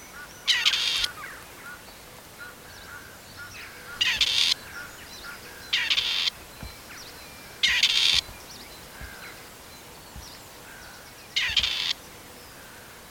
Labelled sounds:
Grey Partridge (Perdix perdix)
- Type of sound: call